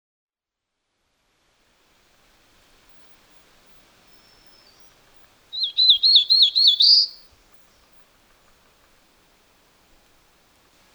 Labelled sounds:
Black-throated Blue Warbler (Setophaga caerulescens)
- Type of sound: song
- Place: Presque Isle, Aroostook Co., Maine, United States
- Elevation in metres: 216
- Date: 2010-05-12 14:20